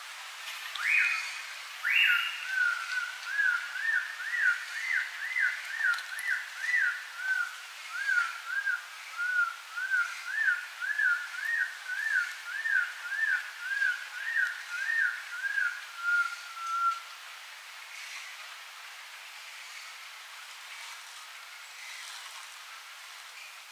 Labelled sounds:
Screaming Piha (Lipaugus vociferans)
- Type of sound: call
- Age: adult
- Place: Sadiri Lodge, Bolivia
- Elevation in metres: 900
- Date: 2023-11-05 13:05
- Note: not seen; seems to be something of an excited call series, the context unknown out there in the forest